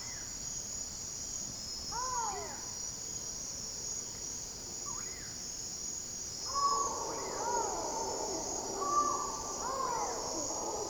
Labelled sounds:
Collared Forest Falcon (Micrastur semitorquatus)
- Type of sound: duet